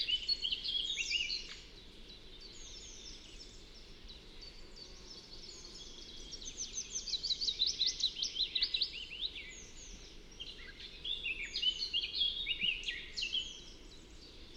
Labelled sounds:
Eurasian Blackcap (Sylvia atricapilla)
- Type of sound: song